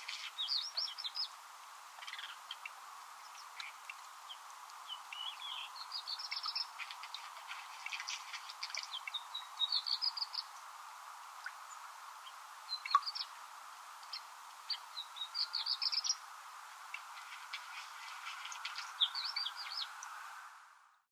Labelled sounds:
Black Redstart (Phoenicurus ochruros)
- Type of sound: subsong